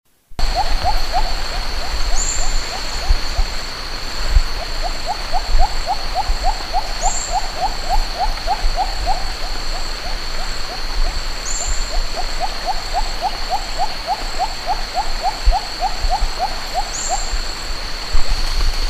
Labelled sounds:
Amboyna Cuckoo-Dove (Macropygia amboinensis)
- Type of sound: song
- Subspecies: amboinensis
- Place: Seram, Indonesia
- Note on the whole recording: Recorded in Seram by James Eaton in January 2011